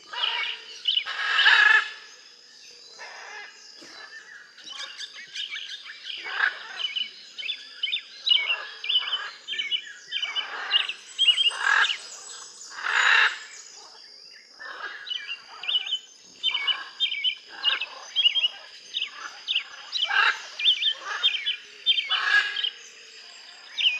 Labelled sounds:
Blue-and-yellow Macaw (Ara ararauna)
- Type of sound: call